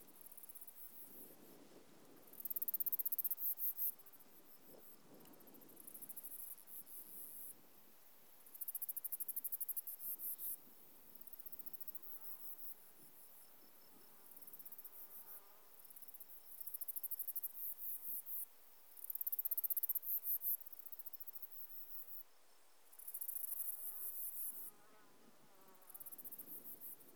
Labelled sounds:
Neocallicrania selligera
- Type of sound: calling song